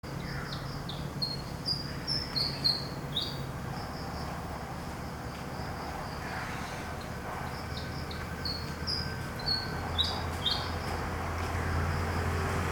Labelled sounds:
Philippine Pied Fantail (Rhipidura nigritorquis)
- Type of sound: song
- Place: Puerto Galera, Oriental Mindoro, MIMAROPA, Philippines
- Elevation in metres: 340
- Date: 2016-10-14 08:00